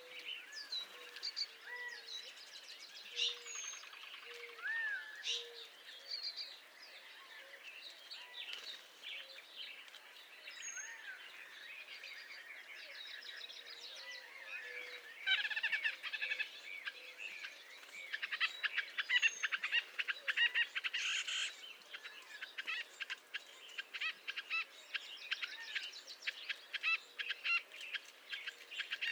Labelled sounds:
White-breasted Nuthatch (Sitta carolinensis)